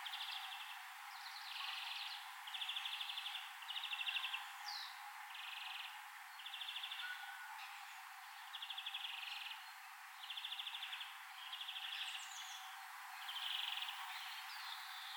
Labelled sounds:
European Greenfinch (Chloris chloris)